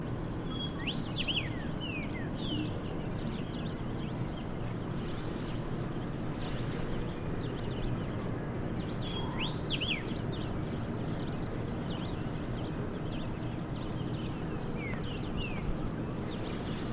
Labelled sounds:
Speckle-breasted Wren (Pheugopedius sclateri)
- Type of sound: call
- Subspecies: paucimaculatus
- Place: Bosque Protector Cerro Blanco, Guayaquil, Guayas, Ecuador
- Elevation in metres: 50
- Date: 2020-02-14 07:10